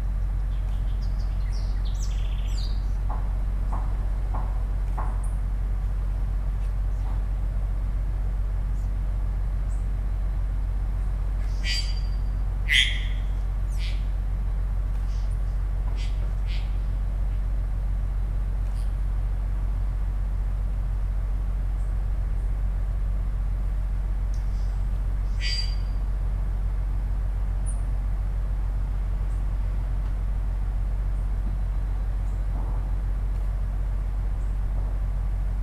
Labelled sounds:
Three-wattled Bellbird (Procnias tricarunculatus)
- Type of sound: song